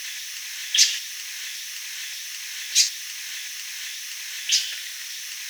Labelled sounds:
Little Spiderhunter (Arachnothera longirostra)
- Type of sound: call
- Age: adult
- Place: Potasali, India
- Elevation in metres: 110
- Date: 2024-02-15 07:30
- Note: three calls